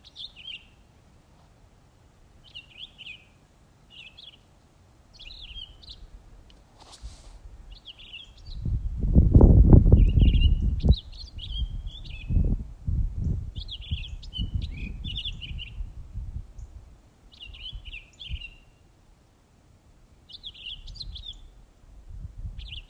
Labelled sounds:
Townsend's Solitaire (Myadestes townsendi)
- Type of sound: song